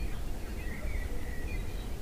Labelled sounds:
Common Cuckoo (Cuculus canorus)
- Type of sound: call
- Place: Roosendaal, Roosendaal, Noord-Brabant, Netherlands
- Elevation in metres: 10
- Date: 2021-05-30 05:04